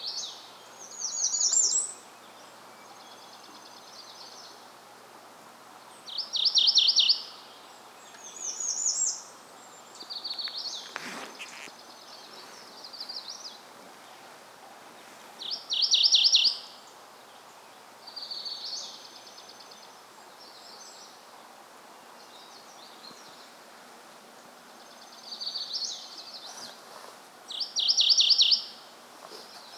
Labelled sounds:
Mourning Warbler (Geothlypis philadelphia)
- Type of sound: song